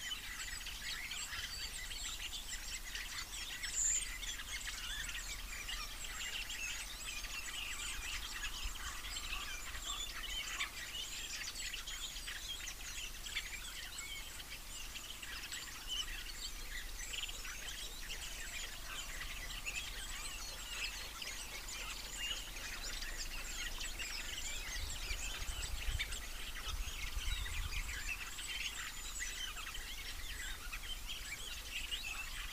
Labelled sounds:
Redwing (Turdus iliacus)